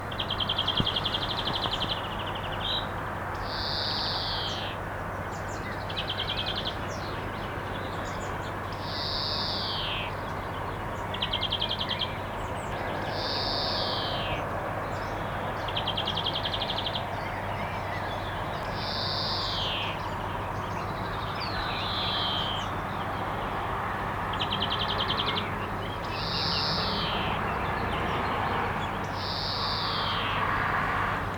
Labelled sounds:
European Greenfinch (Chloris chloris)
- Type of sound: song
- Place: Gedser, Kroghage, Denmark
- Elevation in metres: 4
- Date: 2014-06-25 06:08